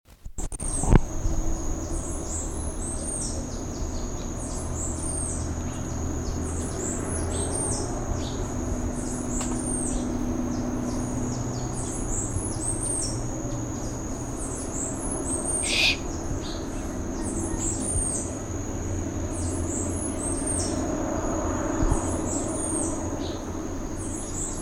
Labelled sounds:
Black-headed Brushfinch (Arremon atricapillus)